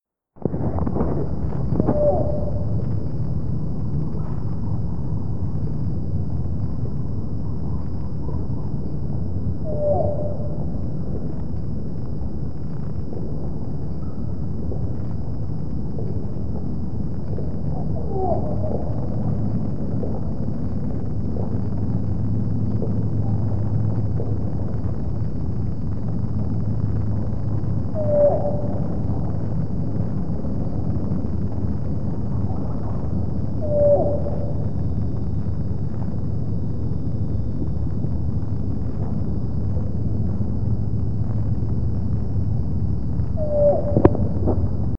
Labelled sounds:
Zigzag Heron (Zebrilus undulatus)
- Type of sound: song
- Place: Montsinéry-Tonnegrande, Rivière des Cascades, French Guiana
- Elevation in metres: 10
- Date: 2018-01-30 19:00
- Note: Recorded at dawn with my smartphone. Low and humid vegetation on the banks of the Rivière des Cascades